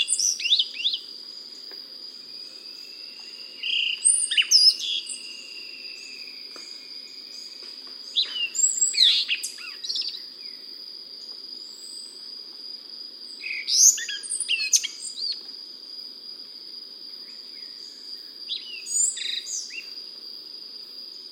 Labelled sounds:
Rufous-brown Solitaire (Cichlopsis leucogenys)
- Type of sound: song